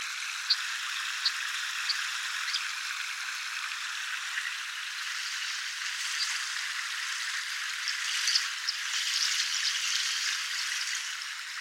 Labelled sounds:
White-throated Dipper (Cinclus cinclus)
- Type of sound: call
- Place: Kvaløysletta, Tromsø, Troms, Norway
- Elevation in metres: 1
- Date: 2017-03-01 11:00